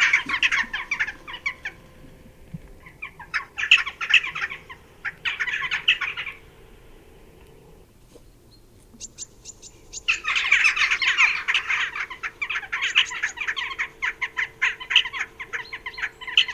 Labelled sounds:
Western Jackdaw (Coloeus monedula)
- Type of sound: call